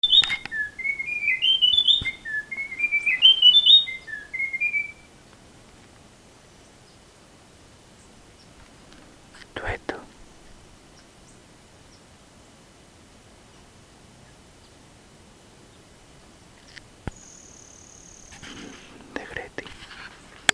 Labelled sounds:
Munchique Wood Wren (Henicorhina negreti)
- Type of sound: song
- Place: Reserva Natural Mesenia - Paramillo, Colombia
- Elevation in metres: 2300
- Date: 2012-02-17 06:14
- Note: Duetting